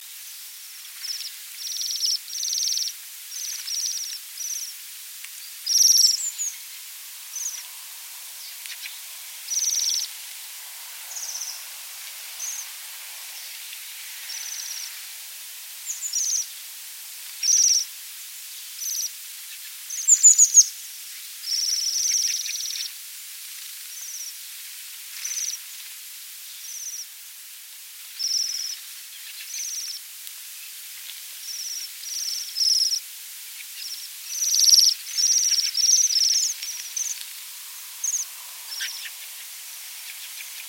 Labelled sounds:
Bohemian Waxwing (Bombycilla garrulus)
- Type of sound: call
- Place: Åsland, Tromsø, Troms, Norway
- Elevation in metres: 10
- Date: 2018-01-07 12:30
- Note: Zoom H5 and ME64 in parabola, -8C and clear skies and no wind, recorded in suburb near Tromsø birds feeding on Rowan berries